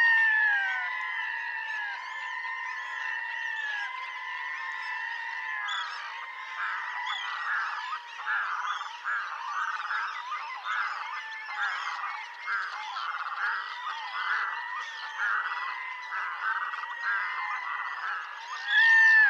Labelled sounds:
Red-throated Loon (Gavia stellata)